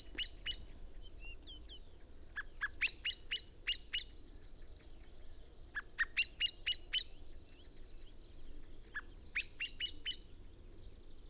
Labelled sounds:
Common Blackbird (Turdus merula)
- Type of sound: alarm call, call, flight call
- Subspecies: merula
- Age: adult
- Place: Ryedale District, (near Helperthorpe), North Yorkshire, England, United Kingdom
- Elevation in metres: 80
- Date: 2019-07-16 07:56